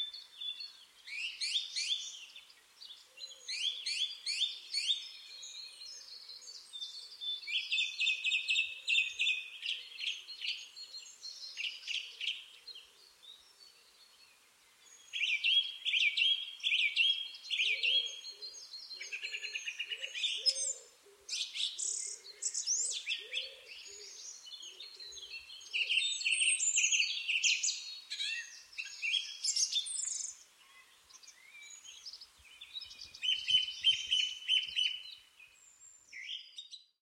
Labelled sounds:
Song Thrush (Turdus philomelos)
- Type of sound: song